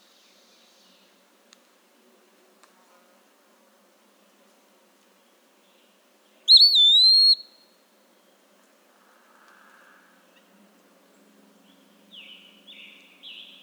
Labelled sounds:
Eastern Wood Pewee (Contopus virens)
- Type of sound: song